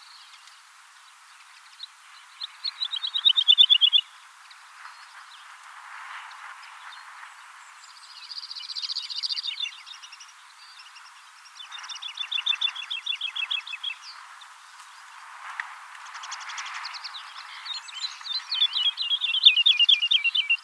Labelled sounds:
Woodlark (Lullula arborea)
- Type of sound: song